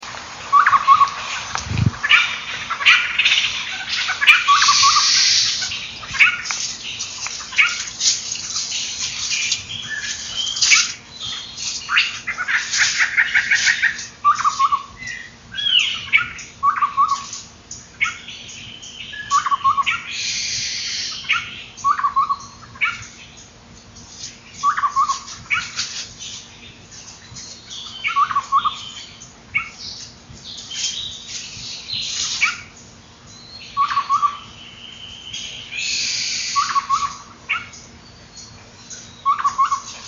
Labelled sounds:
Coral-billed Scimitar Babbler (Pomatorhinus ferruginosus)
- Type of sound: call, song
- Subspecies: stanfordi
- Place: Namdapha, India
- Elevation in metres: 500
- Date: 2005-01-15 10:00
- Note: bobbling notes